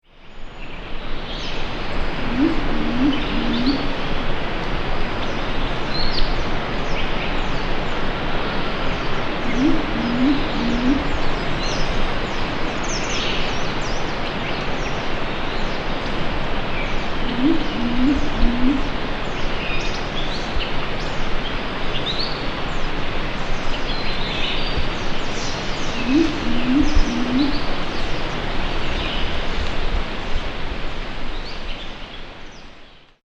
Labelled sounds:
Dark-backed Imperial Pigeon (Ducula lacernulata)
- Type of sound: song
- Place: Gunung Halimun National Park, Java, Indonesia
- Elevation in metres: 850